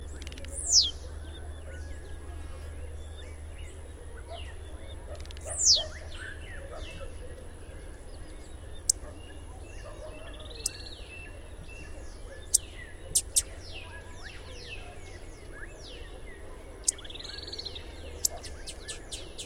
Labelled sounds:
Blue-black Grassquit (Volatinia jacarina)
- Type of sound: call, river in background, song
- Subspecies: splendens
- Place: Mecayapan, Mecayapan, Veracruz, Mexico
- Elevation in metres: 320
- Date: 2017-06-26 19:00